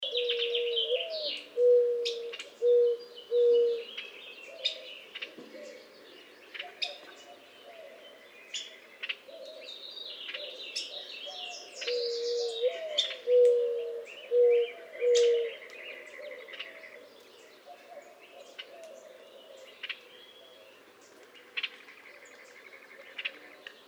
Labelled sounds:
Mourning Dove (Zenaida macroura)
- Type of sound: song
- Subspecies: marginella
- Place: Portal, Arizona, United States
- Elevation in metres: 1400
- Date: 2015-05-19 08:25